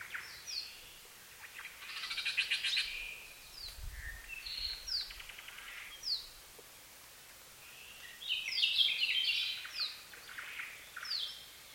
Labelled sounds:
Hawaii Akepa (Loxops coccineus)